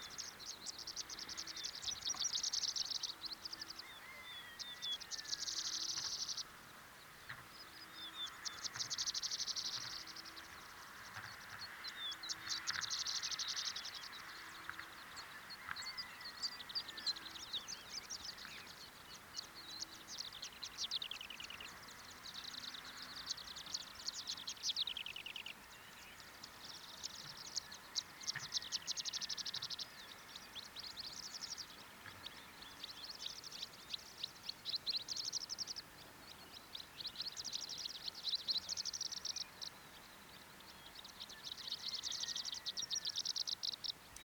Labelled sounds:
Singing Bush Lark (Mirafra cantillans)
- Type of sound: song